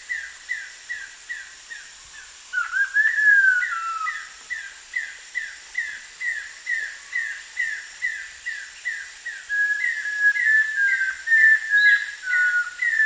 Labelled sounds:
Black-throated Wren-Babbler (Turdinus atrigularis)